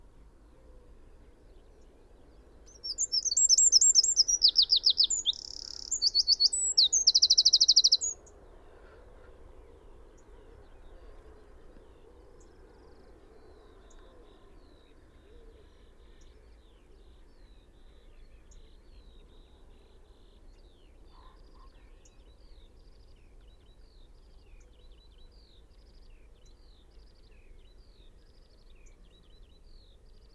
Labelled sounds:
Eurasian Wren (Troglodytes troglodytes)
- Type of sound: song
- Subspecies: troglodytes
- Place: Ryedale District, (near Helperthorpe), North Yorkshire, England, United Kingdom
- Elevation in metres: 80
- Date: 2021-04-24 07:14